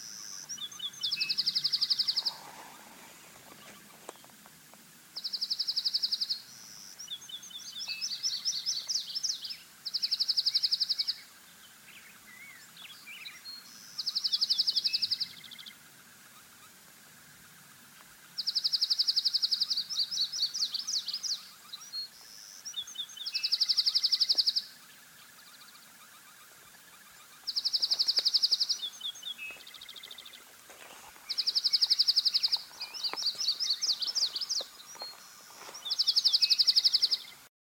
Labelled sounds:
Dark-eyed Junco (Junco hyemalis)
- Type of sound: song